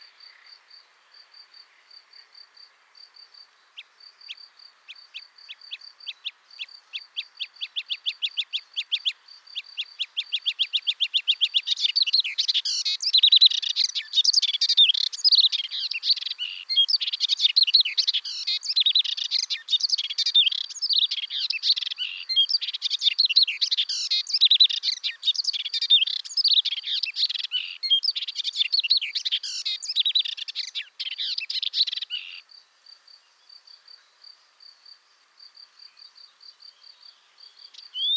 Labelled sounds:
Melodious Warbler (Hippolais polyglotta)
- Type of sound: song